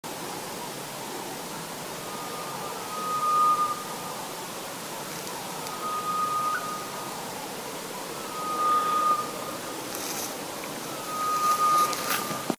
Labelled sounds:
Grey-headed Bushshrike (Malaconotus blanchoti)
- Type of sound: call, song
- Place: Hlane Camp, Hlane National Park, Swaziland
- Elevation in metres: 280
- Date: 2016-06-12 07:30
- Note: whistly song/call